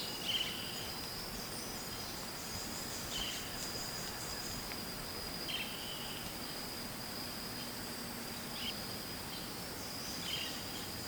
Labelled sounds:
Blackish-blue Seedeater (Amaurospiza moesta)
- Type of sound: song